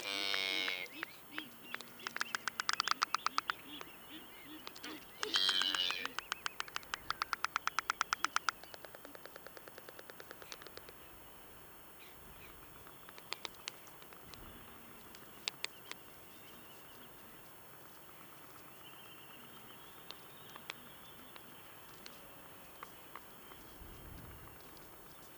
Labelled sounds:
Black-footed Albatross (Phoebastria nigripes)
- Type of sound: call